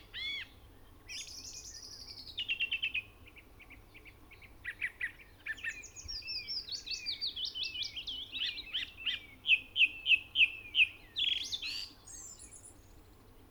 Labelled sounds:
Song Thrush (Turdus philomelos)
- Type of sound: song